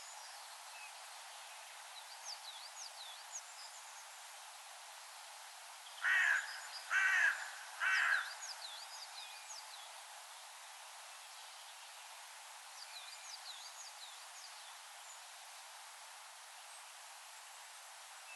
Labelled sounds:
Carrion Crow (Corvus corone)
- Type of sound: call